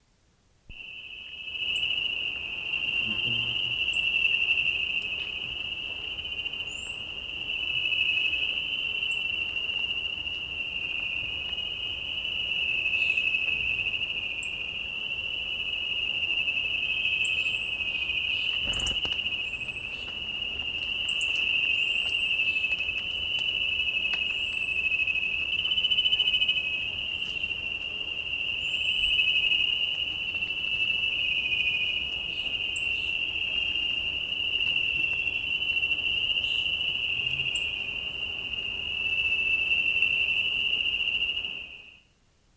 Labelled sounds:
Santa Marta Mountain Tanager (Anisognathus melanogenys)
- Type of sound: song
- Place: PNN Sierra Nevada de Santa Marta, Santa Marta, Magdalena, Colombia
- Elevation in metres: 2600
- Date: 2003-05-17